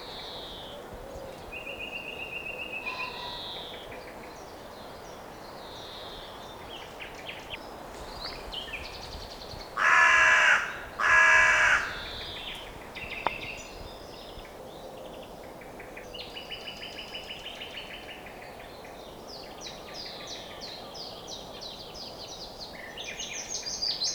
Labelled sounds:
Common Nightingale (Luscinia megarhynchos)
- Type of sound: song